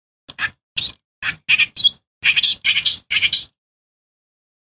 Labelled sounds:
Clamorous Reed Warbler (Acrocephalus stentoreus)
- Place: Navi Mumbai 1.00, India
- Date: 2011-02-25